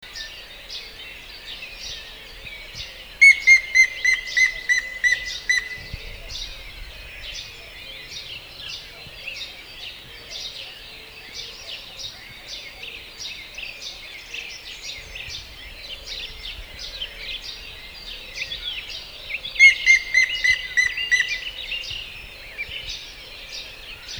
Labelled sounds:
Grey-headed Woodpecker (Picus canus)
- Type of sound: song
- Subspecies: canus
- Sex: male
- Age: adult
- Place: Arka, Borsod-Abaúj-Zemplén County, Hungary
- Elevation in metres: 220
- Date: 2011-05-21